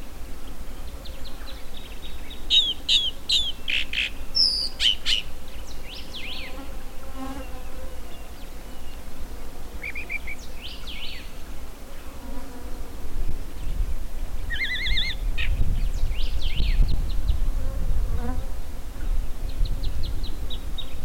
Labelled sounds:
Chalk-browed Mockingbird (Mimus saturninus)
- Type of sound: song